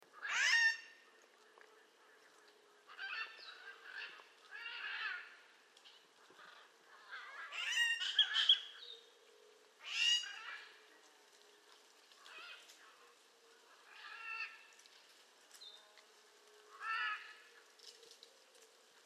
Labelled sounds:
Mexican Cacique (Cassiculus melanicterus)
- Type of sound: call, song
- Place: Copala, Concordia, Sinaloa, Mexico
- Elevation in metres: 400
- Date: 2019-04-19 17:41
- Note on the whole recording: singing from canopy of leafless deciduous forest, taking off at the end; other off to the side; a few amazing sounds; Ejido El Habal